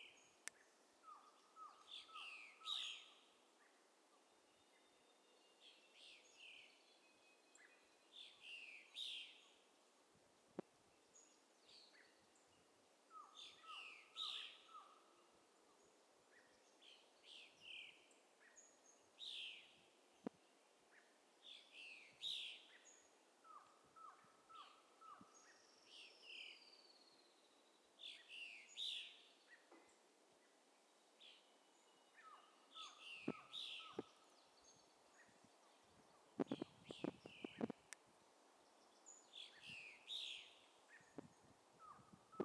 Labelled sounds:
Hooded Grosbeak (Hesperiphona abeillei)